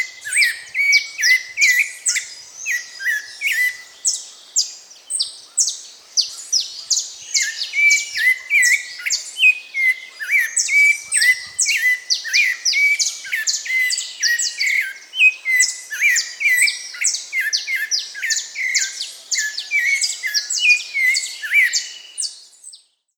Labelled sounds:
Rufous-bellied Thrush (Turdus rufiventris)
- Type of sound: song